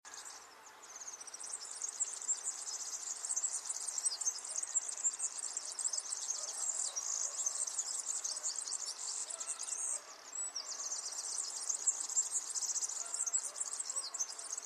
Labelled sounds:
European Serin (Serinus serinus)
- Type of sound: song
- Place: Briteiros (Santo Estêvão), Guimarães, Braga, Portugal
- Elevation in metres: 130
- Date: 2019-03-23 19:30